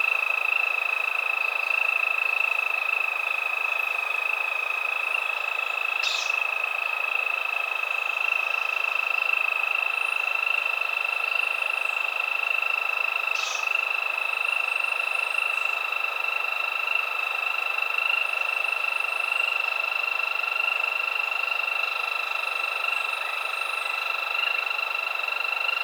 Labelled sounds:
Spillmann's Tapaculo (Scytalopus spillmanni)
- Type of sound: song